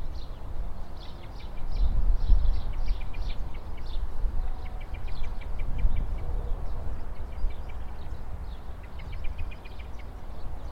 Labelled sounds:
Common Blackbird (Turdus merula)
- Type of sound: call